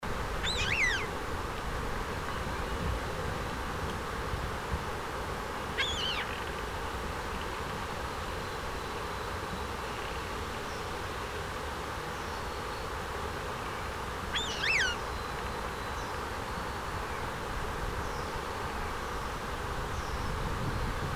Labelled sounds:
Common Starling (Sturnus vulgaris)
- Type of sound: imitation, song
- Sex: male
- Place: Łomianki (near Gmina Łomianki), Warsaw West County, Masovian Voivodeship, Poland
- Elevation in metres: 80
- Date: 2013-04-11 17:00
- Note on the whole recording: Mimicry of crackling tree (just began to wind blow) bird with very poor repertoire, probably young bird still learning but was second bird by side probably female